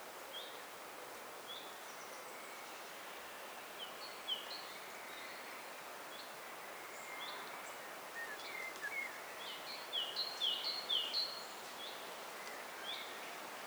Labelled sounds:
Common Blackbird (Turdus merula)
- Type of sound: song